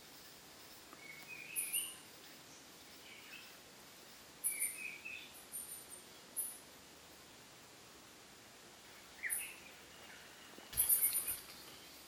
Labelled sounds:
White-bellied Dacnis (Dacnis albiventris)
- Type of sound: song
- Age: adult
- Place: Sinop, Cascalheiras - Mato Grosso, Brazil
- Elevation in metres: 340
- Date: 2022-09-22 9:00
- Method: in the hand